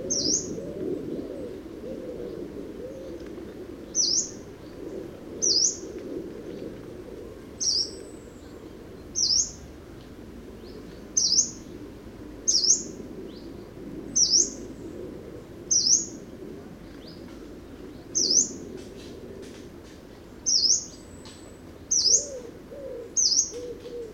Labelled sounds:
Yellow-browed Warbler (Phylloscopus inornatus)
- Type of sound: call